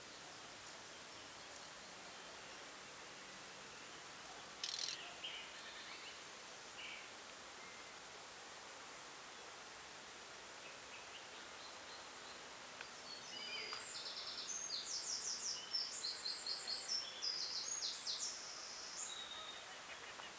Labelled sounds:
Marsh Warbler (Acrocephalus palustris)